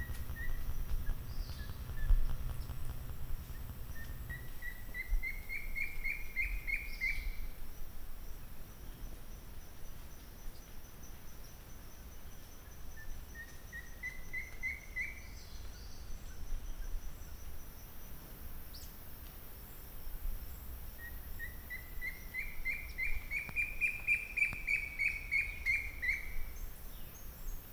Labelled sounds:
Cocoa Woodcreeper (Xiphorhynchus susurrans)
- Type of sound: song